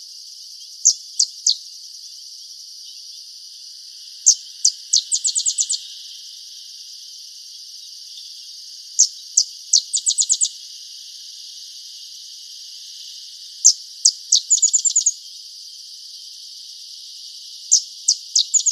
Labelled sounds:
Sedge Wren (Cistothorus stellaris)
- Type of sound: song